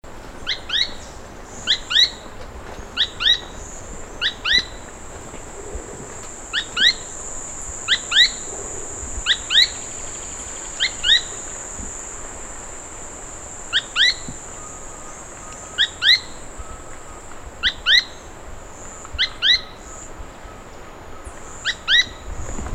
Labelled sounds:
Azara's Spinetail (Synallaxis azarae)
- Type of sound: song
- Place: Bellavista-Mindo road, Pichincha, Ecuador
- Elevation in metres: 1900
- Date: 2014-07-04 10:00